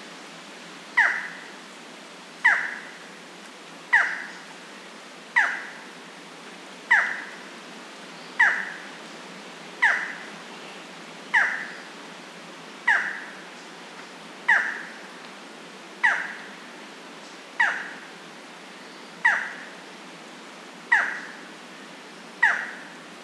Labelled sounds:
Barred Forest Falcon (Micrastur ruficollis)